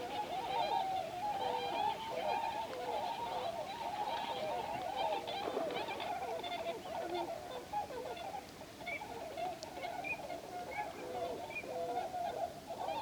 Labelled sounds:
Tundra Swan (Cygnus columbianus)
- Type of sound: song